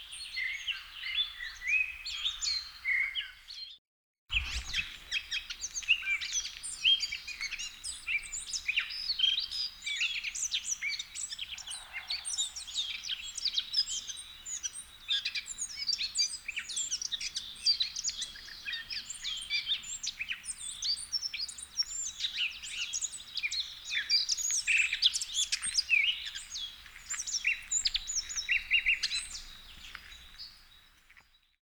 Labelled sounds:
Eurasian Blackcap (Sylvia atricapilla)
- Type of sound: song